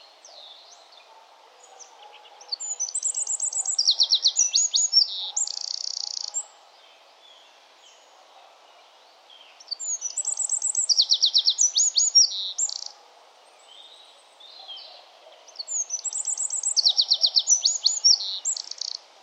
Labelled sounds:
Eurasian Wren (Troglodytes troglodytes)
- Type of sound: song